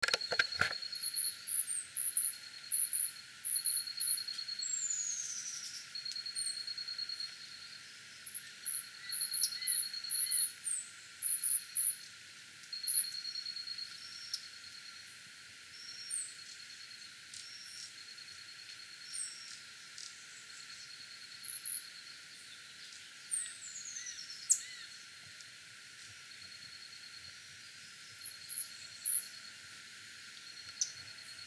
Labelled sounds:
Black Jacobin (Florisuga fusca)
- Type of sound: song
- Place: Caconde, São Paulo, Brazil
- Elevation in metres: 900
- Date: 2021-02-20 06:30
- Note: FCF 02927